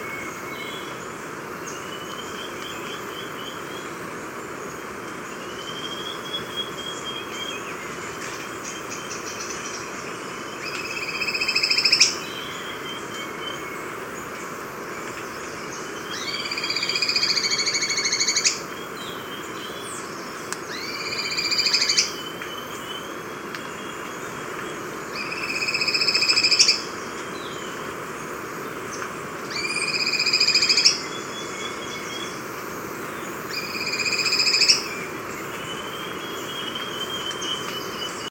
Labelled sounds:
White-throated Spadebill (Platyrinchus mystaceus)
- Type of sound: song